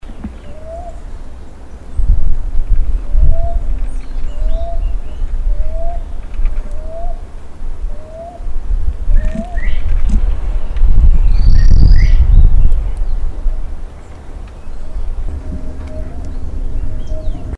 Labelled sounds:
Slender-billed Inezia (Inezia tenuirostris)
- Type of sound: song
- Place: Cabo de la Vela (Guajira), Colombia
- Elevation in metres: 0
- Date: 2005-07-25